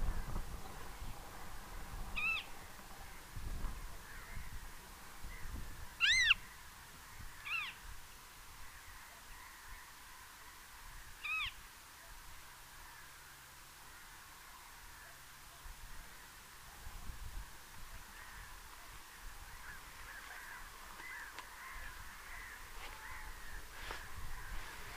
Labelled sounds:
Western Marsh Harrier (Circus aeruginosus)